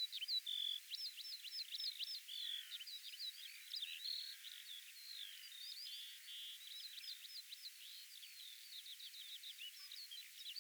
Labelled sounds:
Eurasian Skylark (Alauda arvensis)
- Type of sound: song